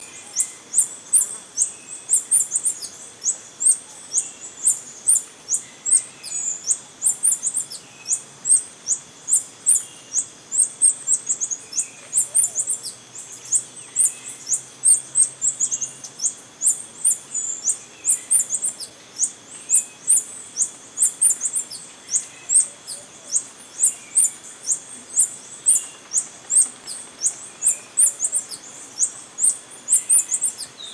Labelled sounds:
Grey-chinned Hermit (Phaethornis griseogularis)
- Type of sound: song
- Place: Finca Monteverde at Olinda II, Merida, Venezuela
- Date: 2000-07-27 11:00
- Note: ID certainty 80%. (Archiv. tape 113 side A track 44 seq. A)